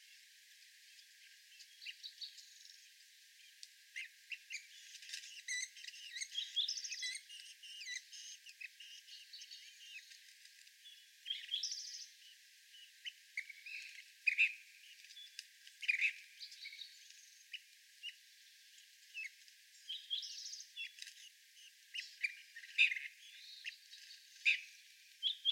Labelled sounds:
Ash-throated Flycatcher (Myiarchus cinerascens)